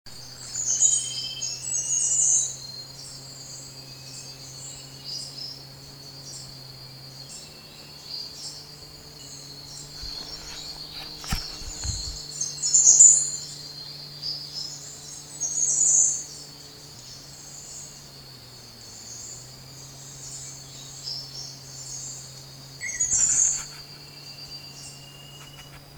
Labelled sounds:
White-lored Warbler (Myiothlypis conspicillata)
- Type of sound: song
- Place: El Dorado Lodge, Santa Marta, Magdalena, Colombia
- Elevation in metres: 1900
- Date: 2013-06-13 06:30